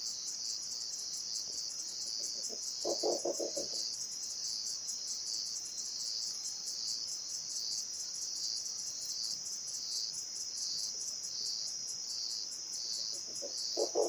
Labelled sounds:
Rusty-barred Owl (Strix hylophila)
- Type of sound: song